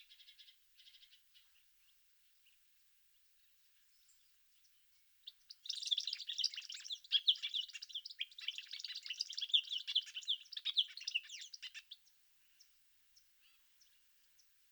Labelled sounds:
Elegant Euphonia (Chlorophonia elegantissima)
- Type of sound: song